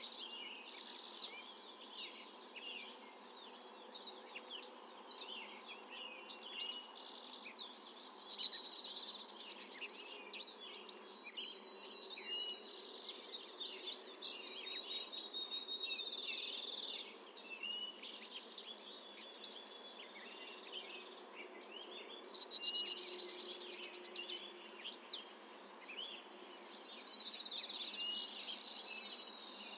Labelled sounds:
Prairie Warbler (Setophaga discolor)
- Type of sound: song